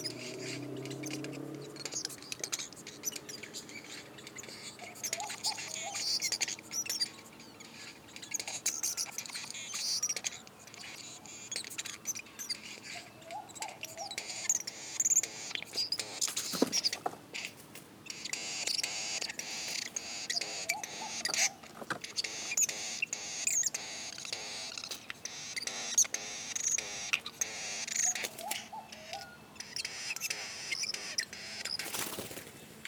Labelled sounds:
Regent Bowerbird (Sericulus chrysocephalus)